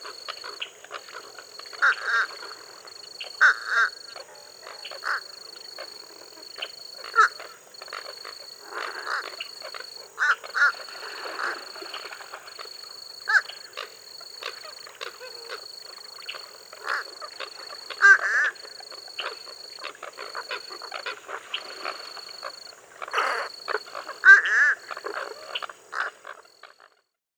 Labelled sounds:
Fish Crow (Corvus ossifragus)
- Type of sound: call